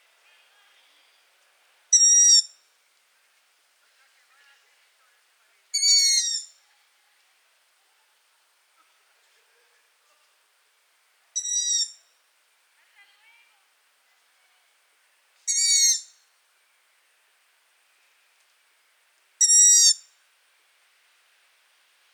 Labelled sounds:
Long-eared Owl (Asio otus)
- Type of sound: begging call